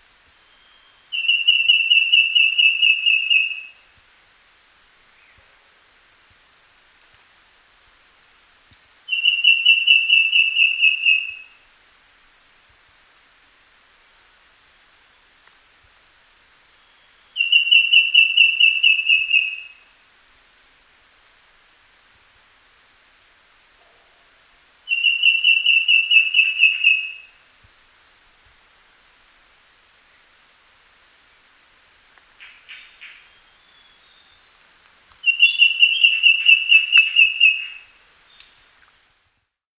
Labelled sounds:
Allpahuayo Antbird (Percnostola arenarum)